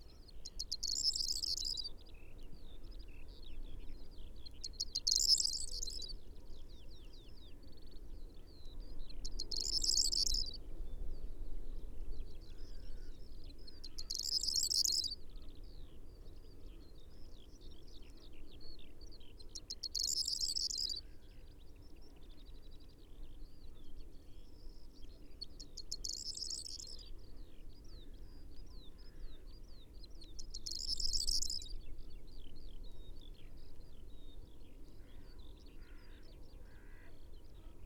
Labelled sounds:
Corn Bunting (Emberiza calandra)
- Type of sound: song